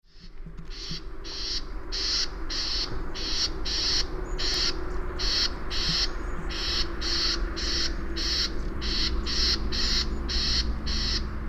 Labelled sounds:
Krüper's Nuthatch (Sitta krueperi)
- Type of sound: alarm call, song
- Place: Evkafçiftliği, Silifke, Mersin Province, Turkey
- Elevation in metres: 260
- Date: 2007-05-22 06:00